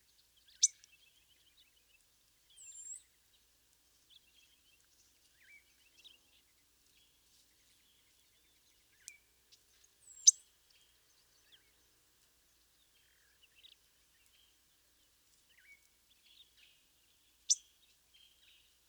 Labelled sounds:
Virginia's Warbler (Leiothlypis virginiae)
- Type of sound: call
- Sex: male
- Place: San Pablo Etla, San Pablo Etla, Oaxaca, Mexico
- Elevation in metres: 1700
- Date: 2021-03-09 08:00